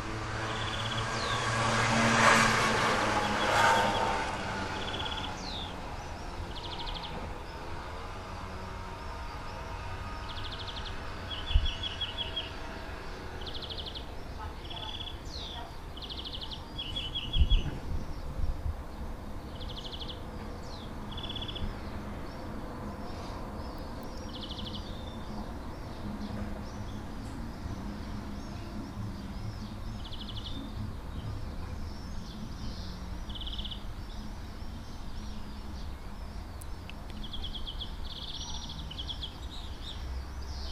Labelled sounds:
European Greenfinch (Chloris chloris)
- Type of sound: song